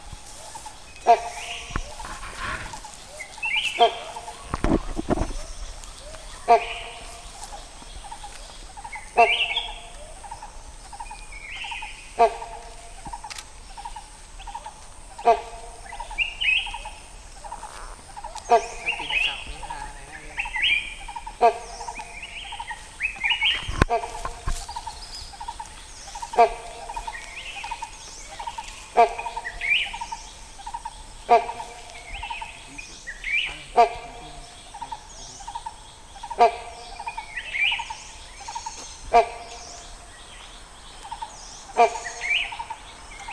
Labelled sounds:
Great Hornbill (Buceros bicornis)
- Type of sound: call
- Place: Khao Yai National Park, Nakhon Ratchasima, Thailand
- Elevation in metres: 750
- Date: 2018-01-20 08:30
- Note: Male and female near nest